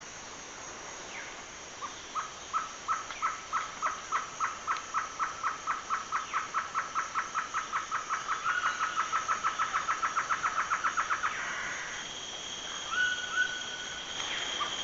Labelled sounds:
Great Antshrike (Taraba major)
- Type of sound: song
- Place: Puerto Ajacucho, Venezuela
- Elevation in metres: 250
- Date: 2011-03-24